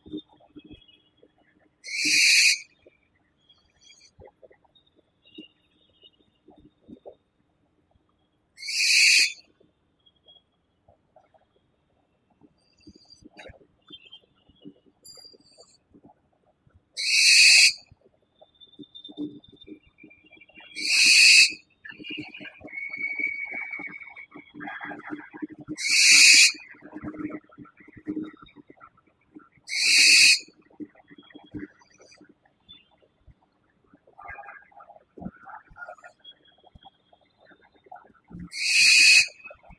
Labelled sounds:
Eastern Barn Owl (Tyto javanica)
- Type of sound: call